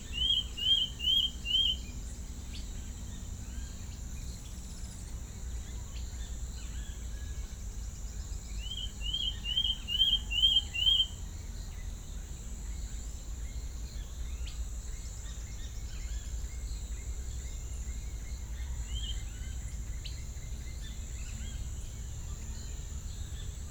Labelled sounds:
Scrub Greenlet (Hylophilus flavipes)
- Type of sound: song